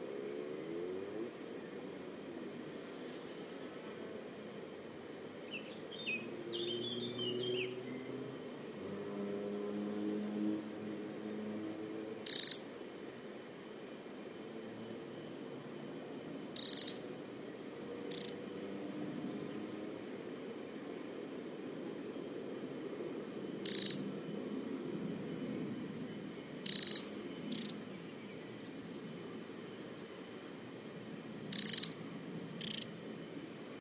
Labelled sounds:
Moltoni's Warbler (Curruca subalpina)